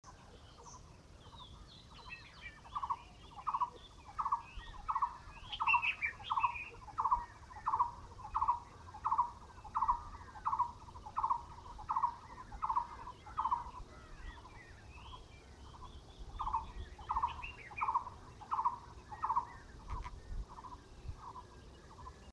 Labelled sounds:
Blue-throated Barbet (Psilopogon asiaticus)
- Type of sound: call, song
- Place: Shanti Stupa, Pokhara, Nepal
- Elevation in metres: 1200
- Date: 2017-04-09 06:10